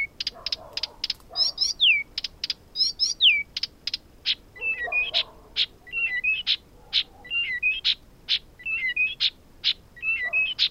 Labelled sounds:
Blyth's Reed Warbler (Acrocephalus dumetorum)
- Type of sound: song